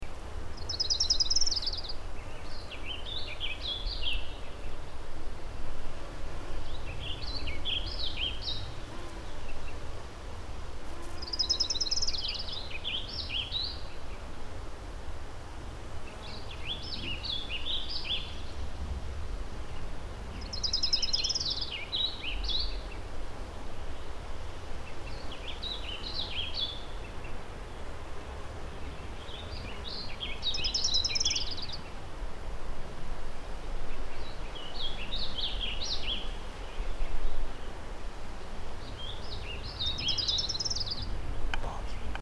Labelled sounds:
Orange-crowned Warbler (Leiothlypis celata)
- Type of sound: song
- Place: Stoner Mesa, San Juan NF, Dolores County, Colorado, United States
- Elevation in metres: 3100
- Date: 2016-06-28 08:55
- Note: Natural song from bird in fairly dense aspen stand